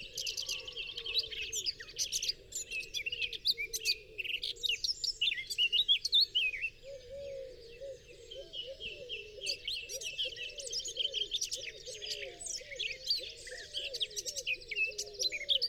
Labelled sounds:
Eurasian Blackcap (Sylvia atricapilla)
- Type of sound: song